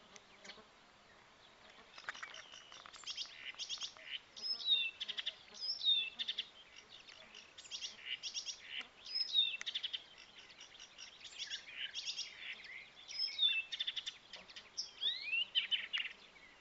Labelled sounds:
Blyth's Reed Warbler (Acrocephalus dumetorum)
- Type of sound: song